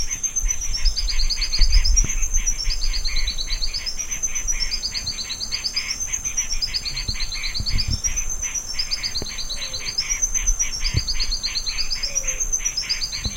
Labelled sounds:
Blue-headed Sunbird (Cyanomitra alinae)
- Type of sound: song
- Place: Nyungwe NP, Rwanda
- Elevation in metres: 2200
- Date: 2014-09-01 18:00